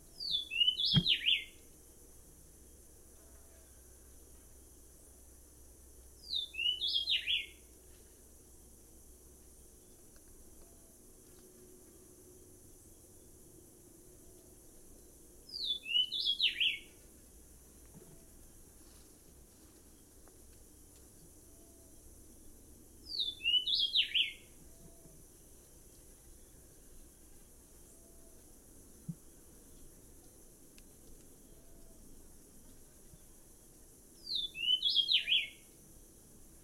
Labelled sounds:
Spot-breasted Wren (Pheugopedius maculipectus)
- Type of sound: song